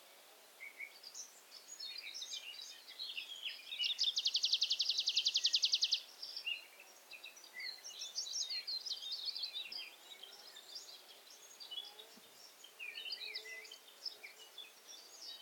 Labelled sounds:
Tree Pipit (Anthus trivialis)
- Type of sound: song
- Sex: male
- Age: adult
- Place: Gmina Łabowa (near Barnowiec), Nowy Sącz County, Lesser Poland Voivodeship, Poland
- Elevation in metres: 850
- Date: 2022-06-04 13:00